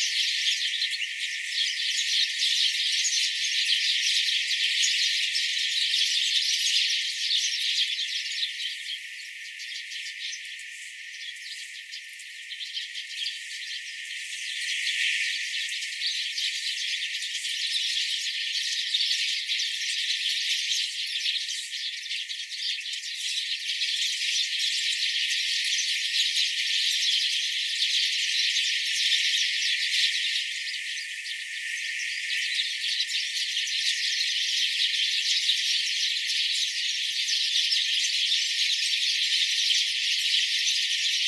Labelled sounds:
Eurasian Tree Sparrow (Passer montanus)